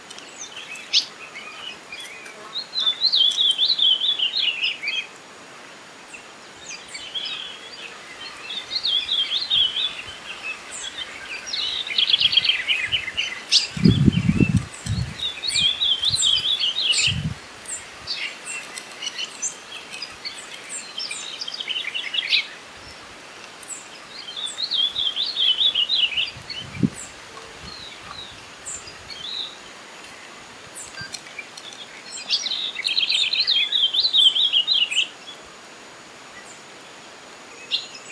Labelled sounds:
Ultramarine Grosbeak (Cyanoloxia brissonii)
- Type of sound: call, song
- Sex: male
- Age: adult
- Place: Goiânia, Goiânia, Goiás, Brazil
- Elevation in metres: 700
- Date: 2021-07-02 10:13